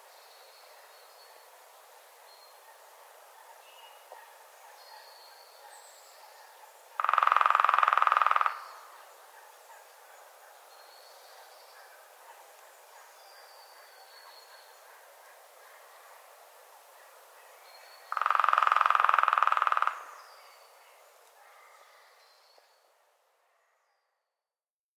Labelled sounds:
Lesser Spotted Woodpecker (Dryobates minor)
- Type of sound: drumming